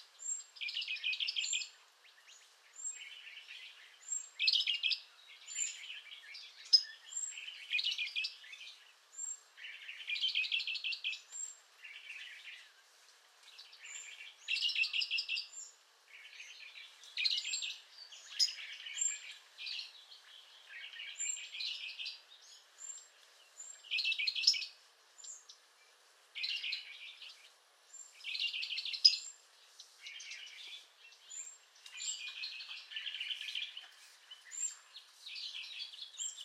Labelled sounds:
Crissal Thrasher (Toxostoma crissale)
- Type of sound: call